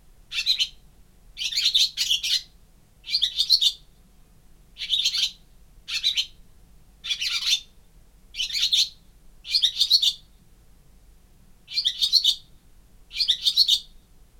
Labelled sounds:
Barn Swallow (Hirundo rustica)
- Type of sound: call